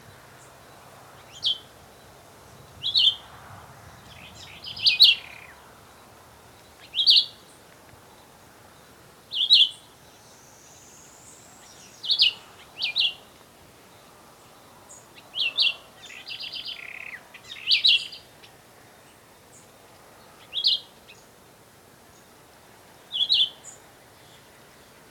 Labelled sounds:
Chivi Vireo (Vireo chivi)
- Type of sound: song
- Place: Arraial do Cabo, Rio de Janeiro 0 -, Brazil
- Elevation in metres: 100
- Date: 2004-07-27 11:00